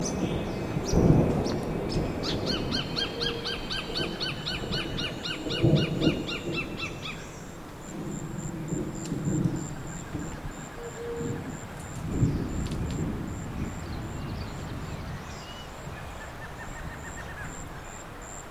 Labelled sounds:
Rufous-fronted Thornbird (Phacellodomus rufifrons)
- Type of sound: alarm-territorial
- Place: S04°52'22, 6'' W079°08'06, 4'' (road between Zumba and El Chorro), Ecuador
- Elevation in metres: 1065
- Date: 2011-11-10 15:37
- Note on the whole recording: 2 or 3 Thornbirds